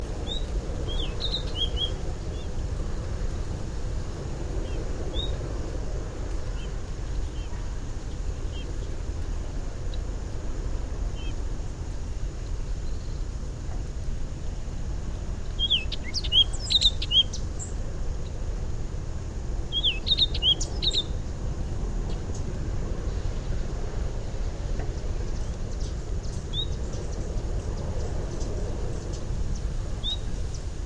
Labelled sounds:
Hooded Oriole (Icterus cucullatus)
- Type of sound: call, song
- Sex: male
- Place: Minatitlan, refineria de SAnta Alejandrina, Veracruz, Mexico
- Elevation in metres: 40
- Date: 2016-04-19 06:30